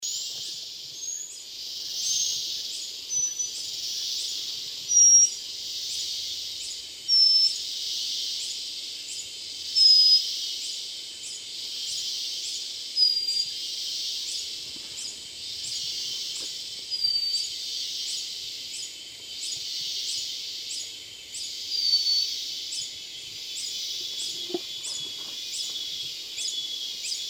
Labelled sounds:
Southern Nightingale-Wren (Microcerculus marginatus)
- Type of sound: song
- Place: Hitoy Cerere Biological Reserve, Valle de la Estrella, Limon, Costa Rica
- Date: 2013-06-09 8:45